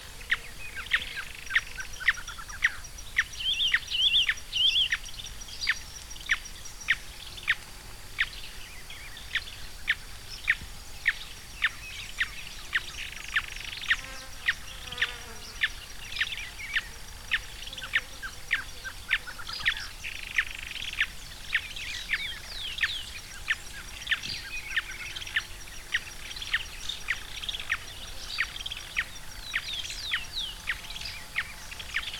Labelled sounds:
Black-bellied Antwren (Formicivora melanogaster)
- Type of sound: song
- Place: Boa Nova dry area, Bahia, Brazil
- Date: 2004-02-04 06:15
- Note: ID certainty 100%. (Archiv. tape 306 side B track 23 seq. A)